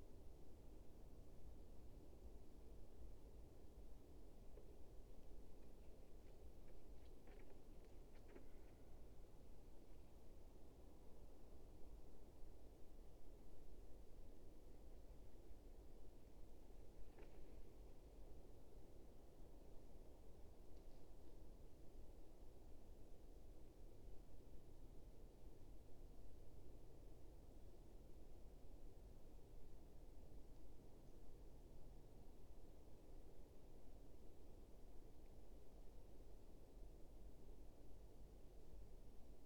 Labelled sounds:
Great Grey Owl (Strix nebulosa)
- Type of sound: song